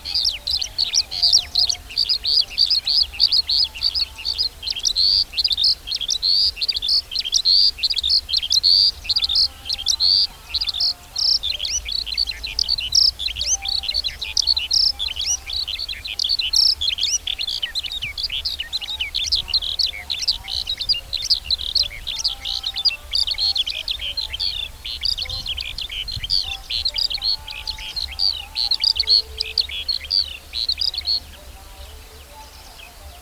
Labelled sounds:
Oriental Skylark (Alauda gulgula)
- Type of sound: song